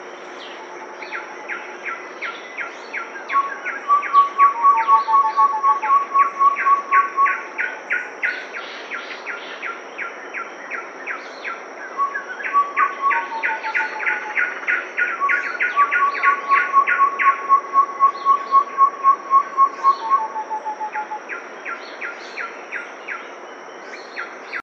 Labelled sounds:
Black-throated Babbler (Stachyris nigricollis)
- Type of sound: song